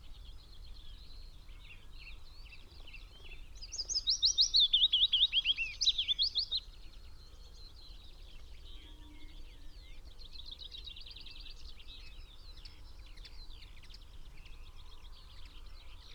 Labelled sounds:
Willow Warbler (Phylloscopus trochilus)
- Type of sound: song